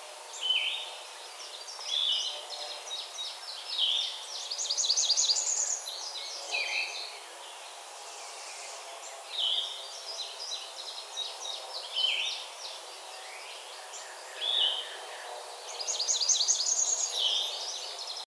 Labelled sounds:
Blackburnian Warbler (Setophaga fusca)
- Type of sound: song